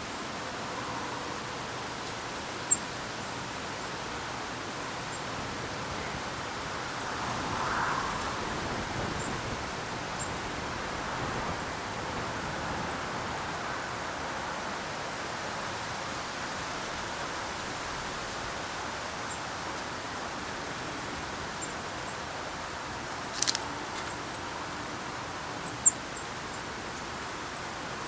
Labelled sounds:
Black-capped Chickadee (Poecile atricapillus)